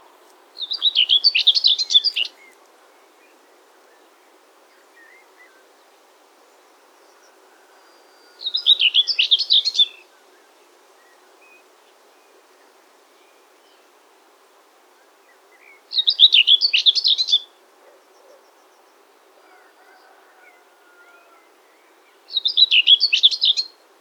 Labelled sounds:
Common Whitethroat (Curruca communis)
- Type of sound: Song
- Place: Leppin, Mecklenburg-Strelitz., Germany
- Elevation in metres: 60
- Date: 2011-06-22 15:00